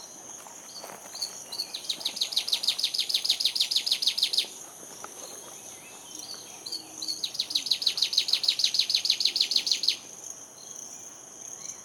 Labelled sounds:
Barratt's Warbler (Bradypterus barratti)
- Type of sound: song
- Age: adult
- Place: Mutare, Manicaland Province, Zimbabwe
- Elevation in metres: 1600
- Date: 2019-12-10 14:00
- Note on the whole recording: Bird heard calling from scrub surrounded by tall forest trees in mid summer